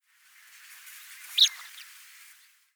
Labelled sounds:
Richard's Pipit (Anthus richardi)
- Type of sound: flight call
- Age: juvenile
- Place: De Cocksdorp, Texel, Noord-Holland, Netherlands
- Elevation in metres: 0
- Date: 2020-12-05 12:00